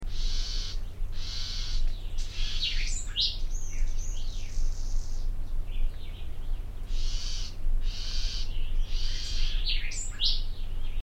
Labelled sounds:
Thick-billed Vireo (Vireo crassirostris)
- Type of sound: alarm call
- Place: Andros, Bahamas
- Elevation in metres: 10
- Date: 2010-04-25 07:45